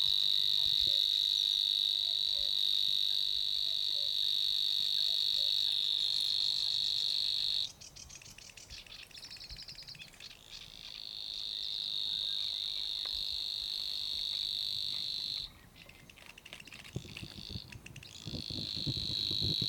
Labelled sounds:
Savi's Warbler (Locustella luscinioides)
- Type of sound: song